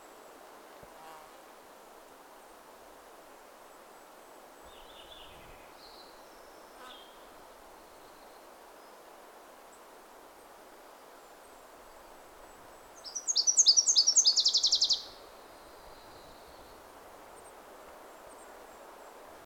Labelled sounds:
Nashville Warbler (Leiothlypis ruficapilla)
- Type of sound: song